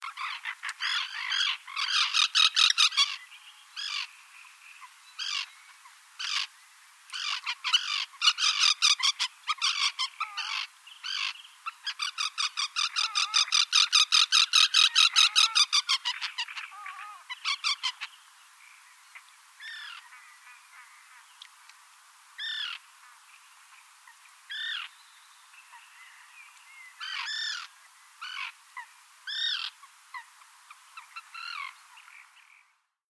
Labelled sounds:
Common Tern (Sterna hirundo)
- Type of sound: call, flight call
- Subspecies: hirundo
- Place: Chablais de Cudrefin, Switzerland
- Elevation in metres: 420
- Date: 2014-06-03 11:00